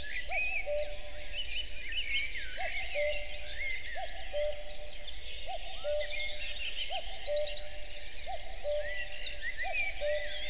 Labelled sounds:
Common Cuckoo (Cuculus canorus)
- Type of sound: song